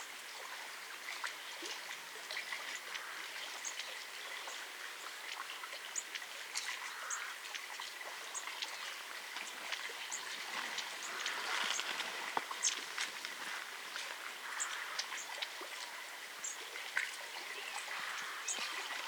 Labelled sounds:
Long-tailed Tit (Aegithalos caudatus)